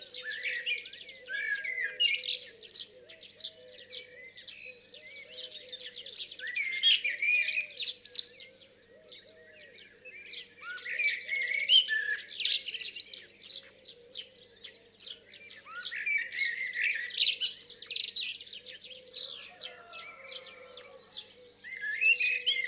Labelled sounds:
Common Blackbird (Turdus merula)
- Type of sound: song